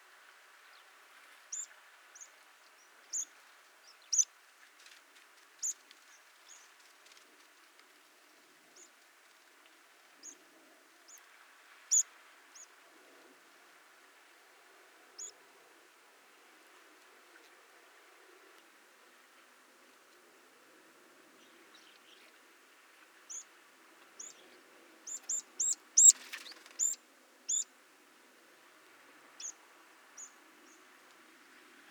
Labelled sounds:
European Rock Pipit (Anthus petrosus)